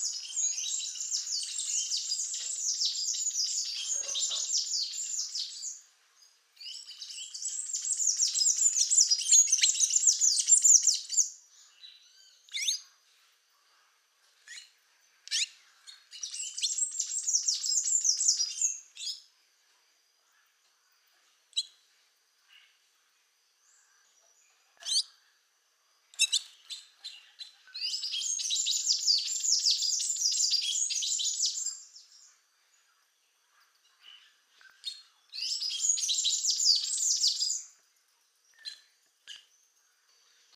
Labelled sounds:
Palm Tanager (Thraupis palmarum)